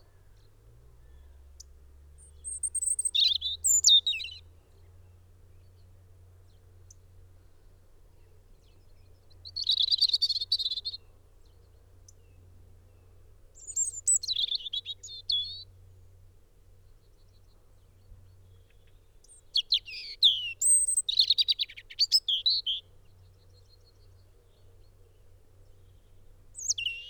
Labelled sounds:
European Robin (Erithacus rubecula)
- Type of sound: song